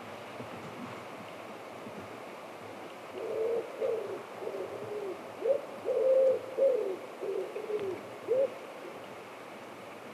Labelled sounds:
Common Wood Pigeon (Columba palumbus)
- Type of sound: song